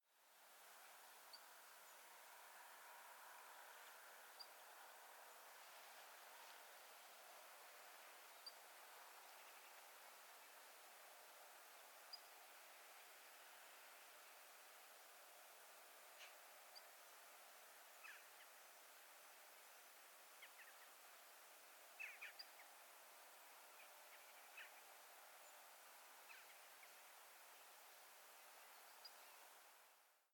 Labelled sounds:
Little Grebe (Tachybaptus ruficollis)
- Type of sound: call
- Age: juvenile
- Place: Tarragonès (near Vilaseca), Tarragona, Cataluña, Spain
- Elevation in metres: 20
- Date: 2020-10-21 17:00